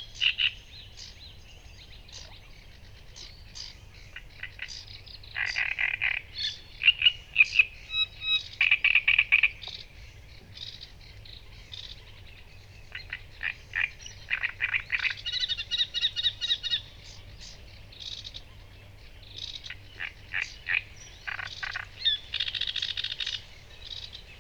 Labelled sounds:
Great Reed Warbler (Acrocephalus arundinaceus)
- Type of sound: song